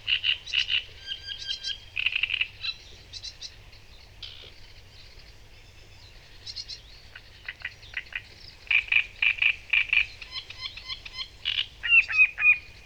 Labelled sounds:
Great Reed Warbler (Acrocephalus arundinaceus)
- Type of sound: song